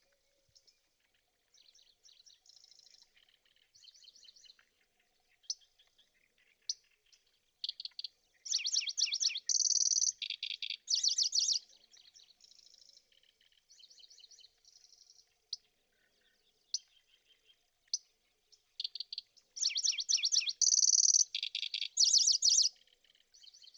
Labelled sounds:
Pallas's Grasshopper Warbler (Helopsaltes certhiola)
- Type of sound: song